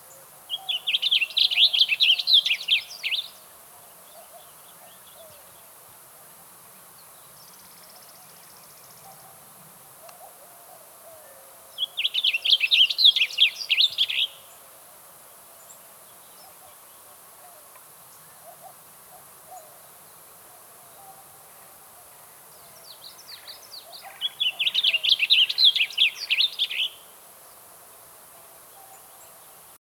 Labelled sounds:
Blue Grosbeak (Passerina caerulea)
- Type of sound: song